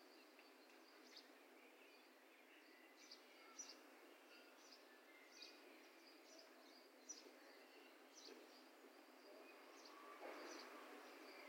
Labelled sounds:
House Sparrow (Passer domesticus)